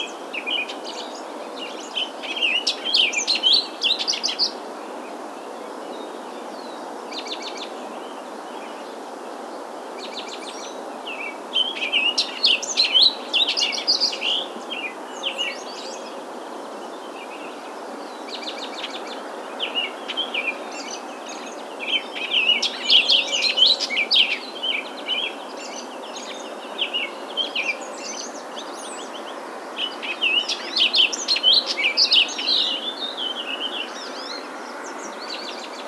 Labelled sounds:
Orchard Oriole (Icterus spurius)